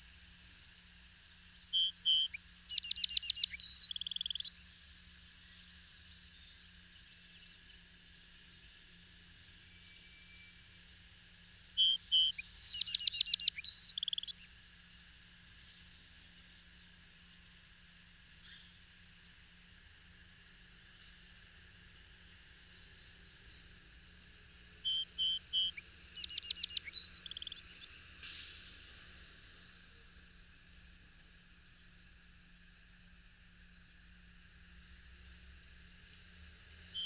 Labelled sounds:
Song Sparrow (Melospiza melodia)
- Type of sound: song
- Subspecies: mexicana
- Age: adult
- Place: Iztapalapa (near Ciudad de México), Ciudad de México, Mexico
- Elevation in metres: 2200
- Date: 2021-01-27 09:00